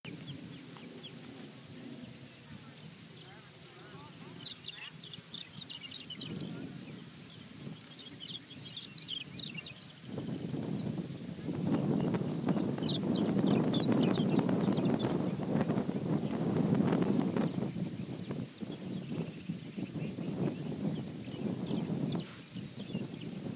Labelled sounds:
Thick-billed Longspur (Rhynchophanes mccownii)
- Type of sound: song
- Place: Pawnee Grasslands, United States
- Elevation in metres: 1600
- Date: 2015-07-09 11:00